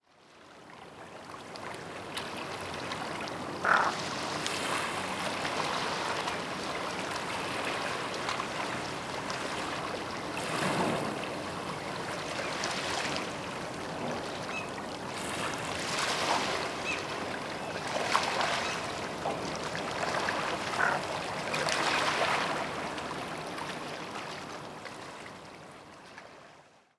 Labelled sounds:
Common Merganser (Mergus merganser)
- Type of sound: call
- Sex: female
- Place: Uutela, Helsinki, Uusimaa, Finland
- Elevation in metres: 0
- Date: 2020-04-14 09:00